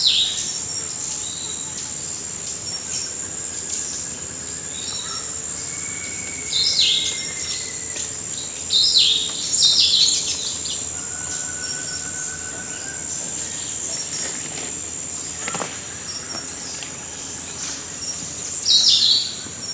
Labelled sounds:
Lesser Greenlet (Pachysylvia decurtata)
- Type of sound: song